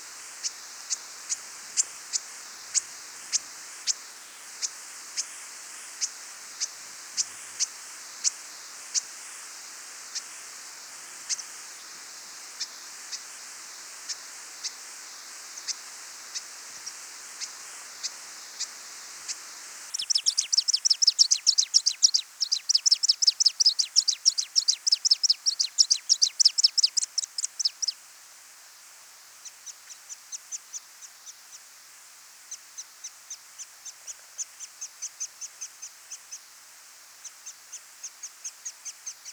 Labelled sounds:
Long-tailed Reed Finch (Donacospiza albifrons)